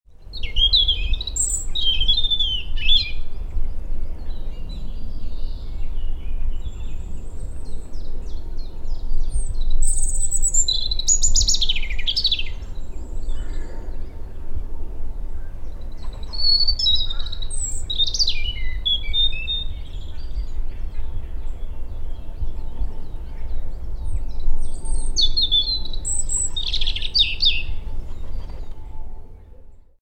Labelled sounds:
European Robin (Erithacus rubecula)
- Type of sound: song
- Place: domaine de Coudrée, Guidou, Sciez (74), France
- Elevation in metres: 380
- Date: 2013-02-18